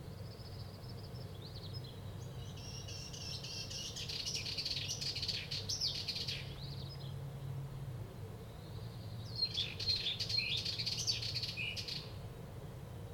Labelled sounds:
Sardinian Warbler (Curruca melanocephala)
- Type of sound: song
- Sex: male
- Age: adult
- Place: Montpellier, Hérault, Occitanie, France
- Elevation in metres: 40
- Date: 2020-04-11 06:50